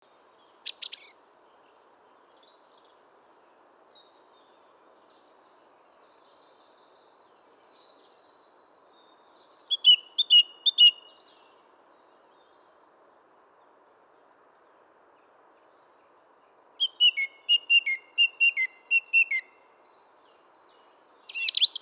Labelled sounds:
Song Thrush (Turdus philomelos)
- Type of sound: song
- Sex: male
- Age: adult
- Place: Bois de Vincennes, Paris, Île-de-France, France
- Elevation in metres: 60
- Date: 2020-03-08 08:30
- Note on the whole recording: distant 7 meters